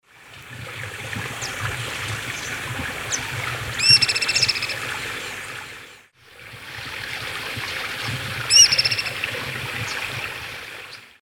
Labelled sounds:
Cliff Flycatcher (Hirundinea ferruginea)
- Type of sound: call
- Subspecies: sclateri
- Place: Napo: km 11.6 Narupa-Loreto road, Ecuador
- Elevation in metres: 1350
- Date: 1997-02-28 11:10